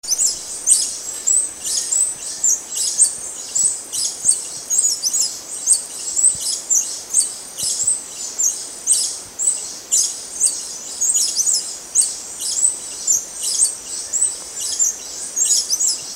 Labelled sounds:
Long-billed Hermit (Phaethornis longirostris)
- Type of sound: song
- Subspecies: cephalus
- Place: Torti, San Francisco Nature Reserve, Panama
- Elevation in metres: 300
- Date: 2009-01-18
- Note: Several birds at a lek